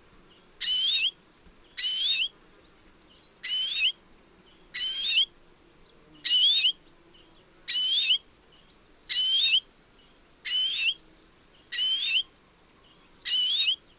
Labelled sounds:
European Greenfinch (Chloris chloris)
- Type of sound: alarm call